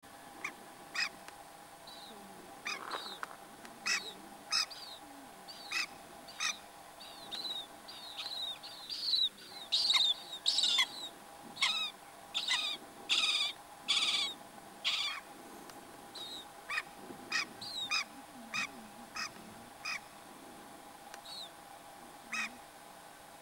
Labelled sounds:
Andean Gull (Chroicocephalus serranus)
- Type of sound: call
- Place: Cotopaxi NP, Pichincha, Ecuador
- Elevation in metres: 3900
- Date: 2003-07-01 15:00
- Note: Adult flying over the head of an immature on small alpine lake near Cotopaxi